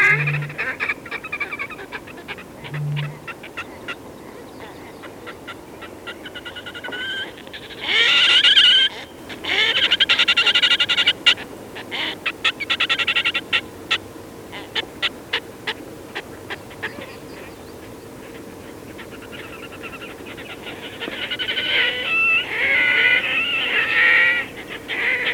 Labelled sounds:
Red-necked Grebe (Podiceps grisegena)
- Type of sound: song